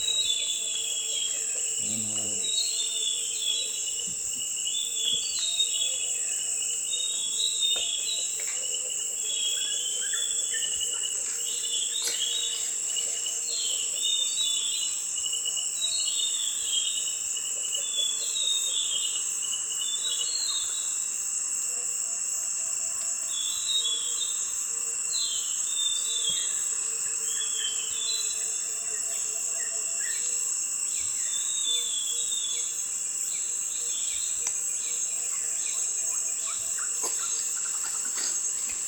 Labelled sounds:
Forest Robin (Stiphrornis erythrothorax)
- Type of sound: masl song
- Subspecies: erythrothorax
- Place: Ankasa NP Ghana, Ghana
- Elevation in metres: 20
- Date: 2021-11-08 10:30